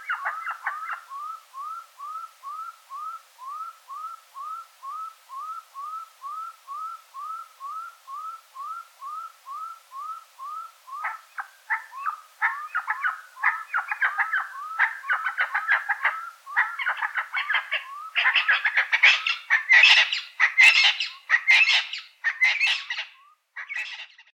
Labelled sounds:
Fiery-necked Nightjar (Caprimulgus pectoralis)
- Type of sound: call